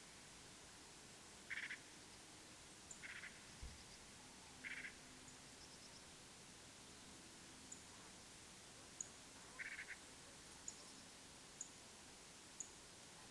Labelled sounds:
Rustic Bunting (Emberiza rustica)